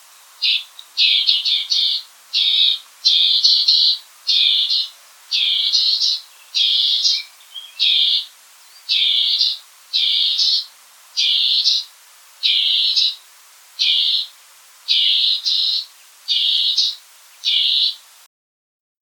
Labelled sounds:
Dartford Warbler (Curruca undata)
- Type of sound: alarm call
- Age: adult
- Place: Arrondissement d'Aix-en-Provence (near Rognes), Bouches-du-Rhone, Provence-Alpes-Côte d'Azur, France
- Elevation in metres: 280
- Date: 2022-03-08 09:00